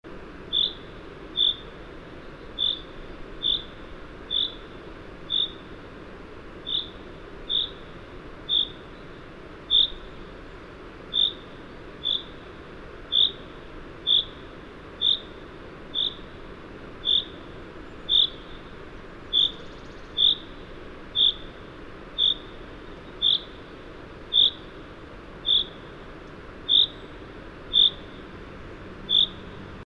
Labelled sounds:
Common Chaffinch (Fringilla coelebs)
- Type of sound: call
- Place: Monno, Brescia, Lombardia, Italy
- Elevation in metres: 1200
- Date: 2015-05-05 13:00